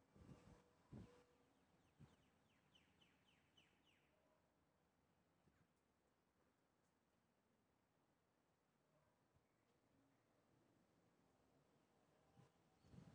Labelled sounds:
Common Myna (Acridotheres tristis)
- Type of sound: song